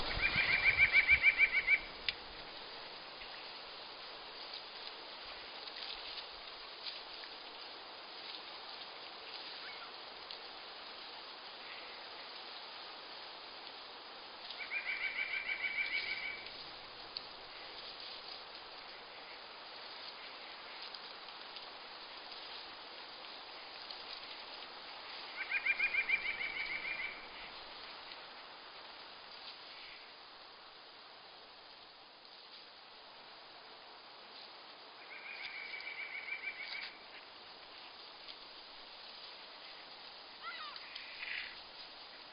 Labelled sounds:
White-breasted Nuthatch (Sitta carolinensis)
- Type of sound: call
- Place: Turners Falls Canal, Massachusetts, United States
- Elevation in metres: 512